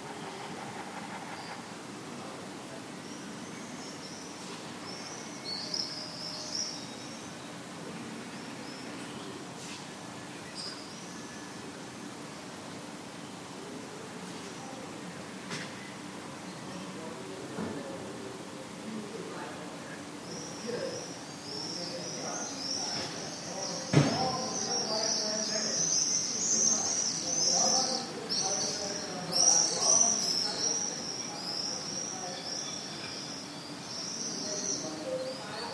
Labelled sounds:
Common Swift (Apus apus)
- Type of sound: flight call